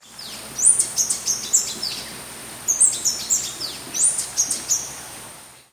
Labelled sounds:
Bicolored Conebill (Conirostrum bicolor)
- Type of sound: song
- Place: Matoury, La Levée, French Guiana
- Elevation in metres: 10
- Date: 2019-08-20 11:00